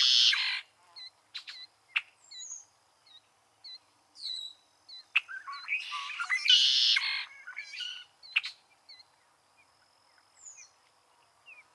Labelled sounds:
Red-winged Blackbird (Agelaius phoeniceus)